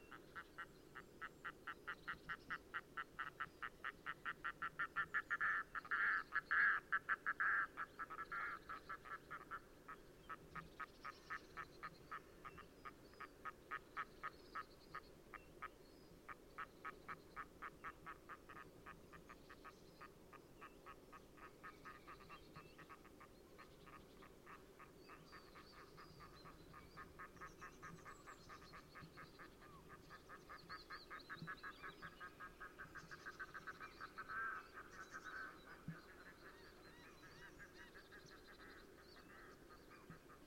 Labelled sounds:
Red-throated Loon (Gavia stellata)
- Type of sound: flight call